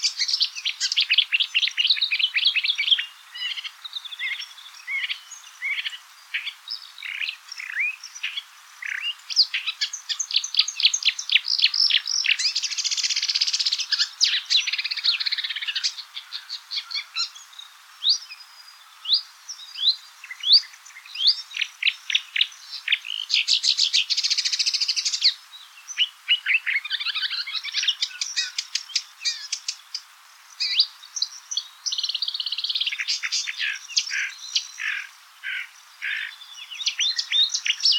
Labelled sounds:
Marsh Warbler (Acrocephalus palustris)
- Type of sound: song